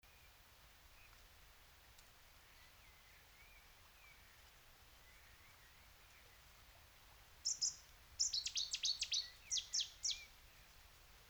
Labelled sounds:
Cetti's Warbler (Cettia cetti)
- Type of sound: song
- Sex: male
- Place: laguna del rincón, córdoba, andalucía, Spain
- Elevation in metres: 340
- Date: 2018-04-08